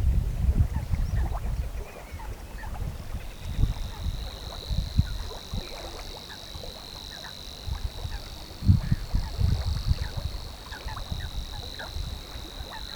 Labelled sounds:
Savi's Warbler (Locustella luscinioides)
- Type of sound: song